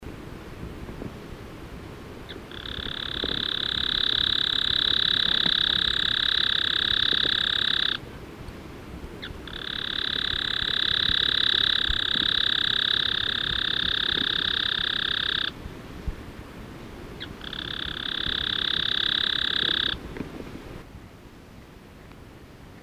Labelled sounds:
Paramo Tapaculo (Scytalopus opacus)
- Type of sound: song
- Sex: male
- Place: Azuay: upper Gualaceo-Limón road, Ecuador
- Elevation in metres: 3335
- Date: 1991-12-13
- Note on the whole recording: Collected (MECN 6359). Tape ref. XLA 6-10, 13-22